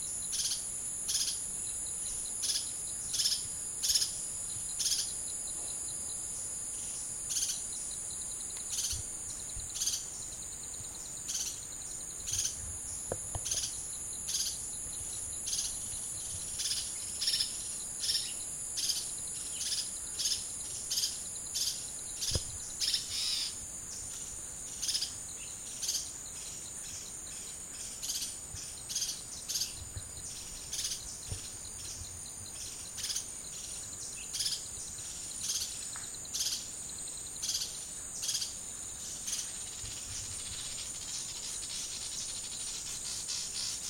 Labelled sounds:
Chestnut-backed Antbird (Poliocrania exsul)
- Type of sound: call